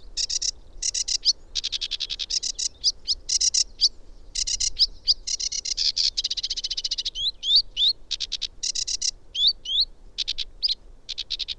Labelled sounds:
Sedge Warbler (Acrocephalus schoenobaenus)